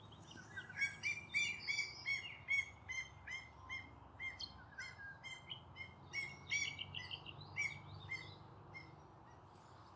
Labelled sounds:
Noisy Friarbird (Philemon corniculatus)
- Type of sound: call
- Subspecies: monachus
- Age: adult
- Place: Aspley, Brisbane City, Queensland, Australia
- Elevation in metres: 30
- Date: 2019-10-18 06:35